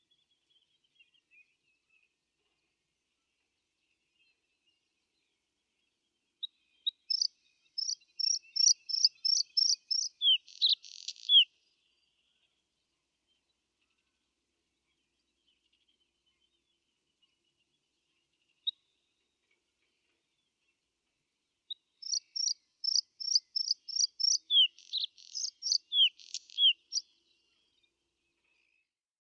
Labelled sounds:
Bluethroat (Luscinia svecica)